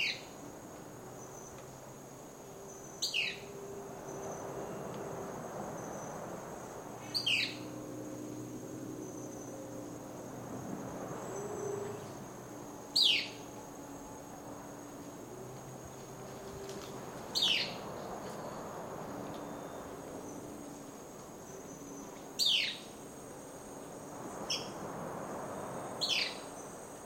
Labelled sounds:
Golden-collared Manakin (Manacus vitellinus)
- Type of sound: call